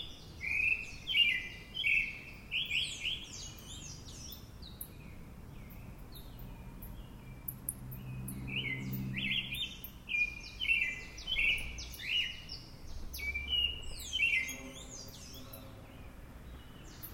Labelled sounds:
Black-billed Thrush (Turdus ignobilis)
- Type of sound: dawn song